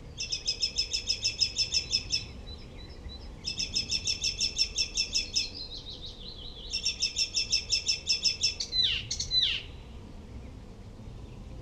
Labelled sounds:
Icterine Warbler (Hippolais icterina)
- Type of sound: song